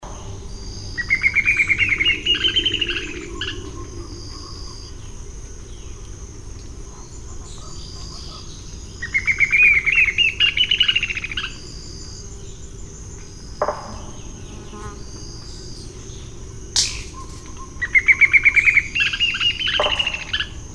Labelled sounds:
Dusky Antbird (Cercomacroides tyrannina)
- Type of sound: song
- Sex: female, male
- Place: Porto Grande, AP. Campina south of town, Brazil
- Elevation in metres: 90
- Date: 2000-12-05 06:48
- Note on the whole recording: edge of forest remnant - pair in undergrowth beside road